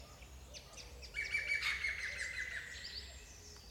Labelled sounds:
European Green Woodpecker (Picus viridis)
- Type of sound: song
- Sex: male
- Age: adult
- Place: Saint-Savinien, Charente-Maritime, Nouvelle-Aquitaine, France
- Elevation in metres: 10
- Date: 2021-01-17